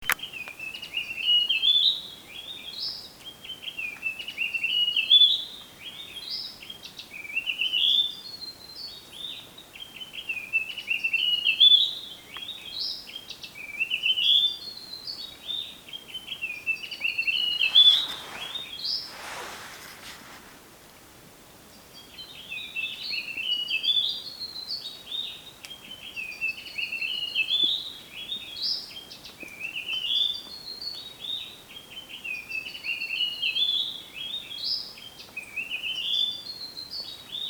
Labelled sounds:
Russet-crowned Warbler (Myiothlypis coronata)
- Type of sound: song
- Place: Mesenia Santa Ines, Andes Antioquia, Colombia
- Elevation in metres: 2600
- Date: 2014-06-28 08:00